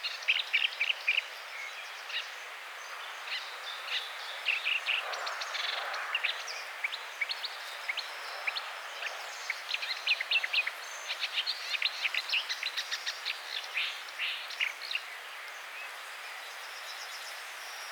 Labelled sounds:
Marsh Warbler (Acrocephalus palustris)
- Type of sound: song